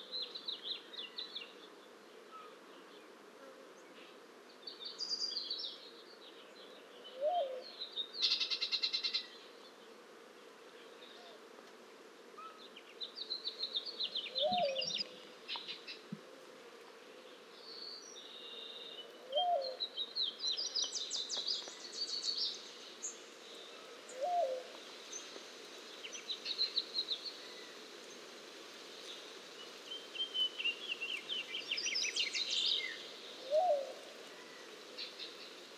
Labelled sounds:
Mourning Dove (Zenaida macroura)
- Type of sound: nest coo